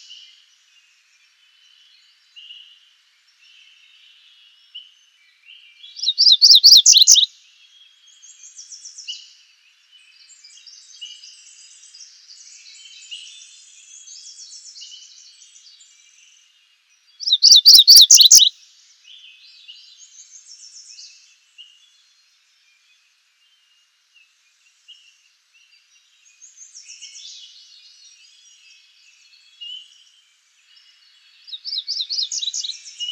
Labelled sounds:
Swainson's Thrush (Catharus ustulatus)
- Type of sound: call